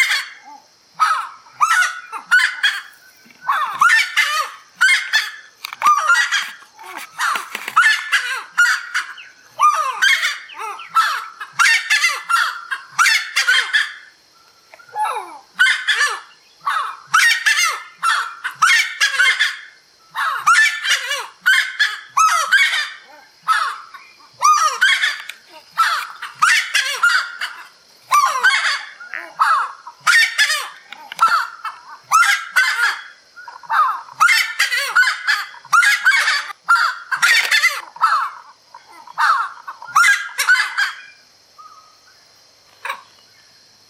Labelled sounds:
Giant Wood Rail (Aramides ypecaha)